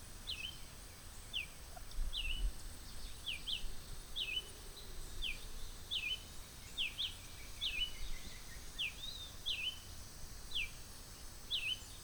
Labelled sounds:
Crimson-backed Tanager (Ramphocelus dimidiatus)
- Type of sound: song
- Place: San Francisco Nature Reserve, Torti, Panama
- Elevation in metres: 320
- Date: 2017-05-13 15:50